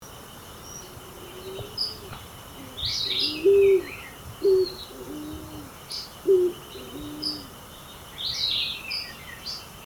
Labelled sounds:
Scaled Pigeon (Patagioenas speciosa)
- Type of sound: song
- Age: adult
- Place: Colibri Trail, Rio Ayampe Reserve, Manabí Province, Ecuador
- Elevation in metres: 30
- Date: 2022-02-24 08:30
- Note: About 20m away in canopy of tropical deciduous forest